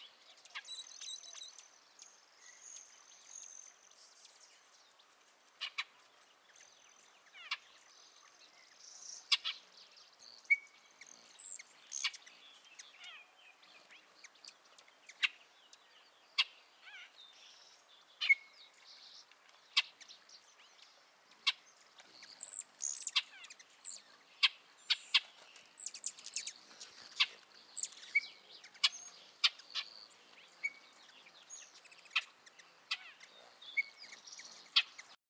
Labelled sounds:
Scott's Oriole (Icterus parisorum)